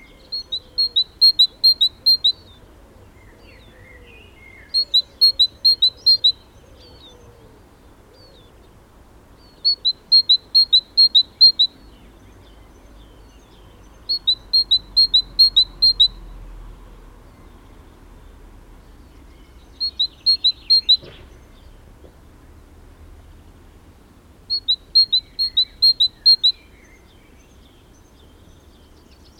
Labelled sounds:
Great Tit (Parus major)
- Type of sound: song